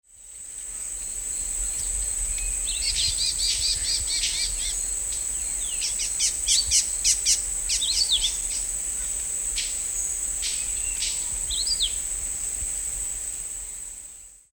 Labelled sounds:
Lesser Greenlet (Pachysylvia decurtata)
- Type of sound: call, flight call, song
- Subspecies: minor
- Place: Esmeraldas: Playa de Oro, village and vicinity, Río Santiago, Ecuador
- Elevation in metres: 80
- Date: 1997-02-18